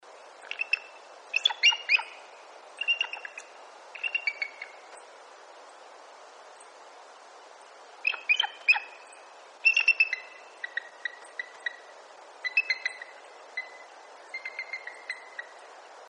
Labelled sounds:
Bald Eagle (Haliaeetus leucocephalus)
- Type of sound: call
- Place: near Swan Island, Walker Lake, Gates of the Arctic National Park, AK, United States
- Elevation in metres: 218
- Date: 2014-06-15 17:50
- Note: An open spruce woodland with small patches of dwarf birch and labrador tea over caribou lichen. The site was situated on a small peninsula extending into a glacial lake